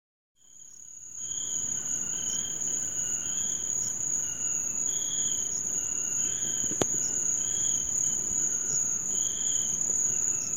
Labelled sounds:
Ocellated Crake (Micropygia schomburgkii)
- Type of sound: call
- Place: Provincia de Puntarenas, Costa Rica
- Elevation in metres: 750
- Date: 2016-11-17 09:00